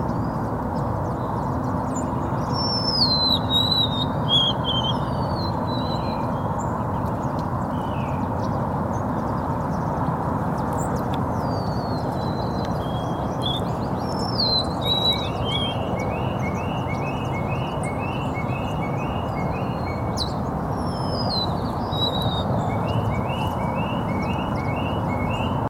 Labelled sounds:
Golden-crowned Sparrow (Zonotrichia atricapilla)
- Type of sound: song